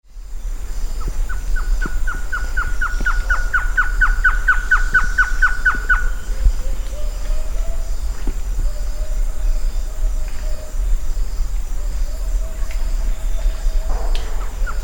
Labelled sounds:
Blue-crowned Trogon (Trogon curucui)
- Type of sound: Song
- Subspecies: bolivianus
- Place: Paucarillo, Loreto, Peru
- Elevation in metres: 100
- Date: 2009-05-04 13:10